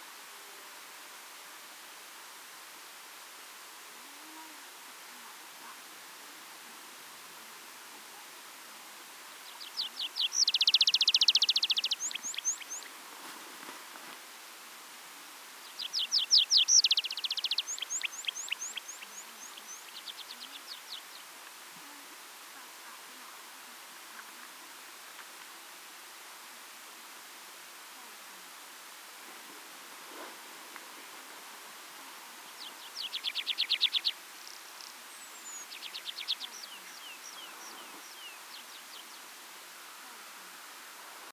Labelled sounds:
Tree Pipit (Anthus trivialis)